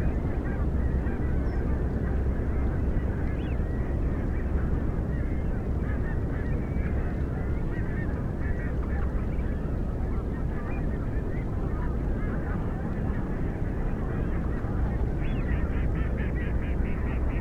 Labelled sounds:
Pink-footed Goose (Anser brachyrhynchus)